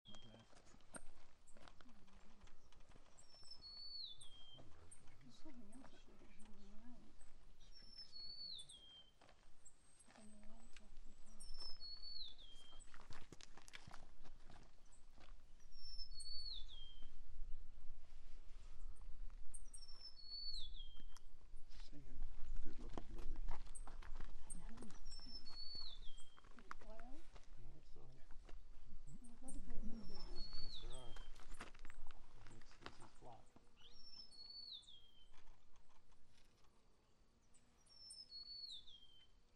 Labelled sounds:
Chestnut-bellied Mountain Tanager (Dubusia castaneoventris)
- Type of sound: song
- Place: Sacramento, on road La Paz - Coroico (La Paz), Bolivia
- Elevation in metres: 2200
- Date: 2016-09-16 14:30